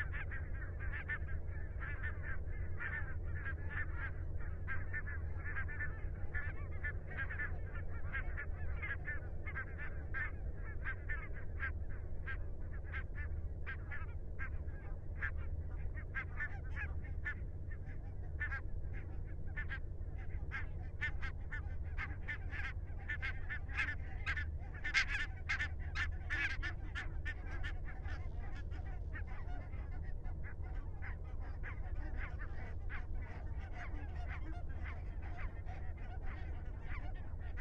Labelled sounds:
Barnacle Goose (Branta leucopsis)
- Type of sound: call